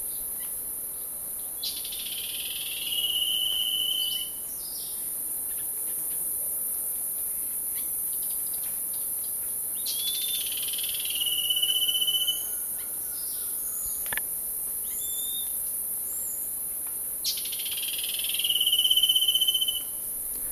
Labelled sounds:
Trilling Gnatwren (Ramphocaenus melanurus)
- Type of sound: song
- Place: Tikal National Park, Peten, Guatemala
- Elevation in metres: 100
- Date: 2012-06-15 13:00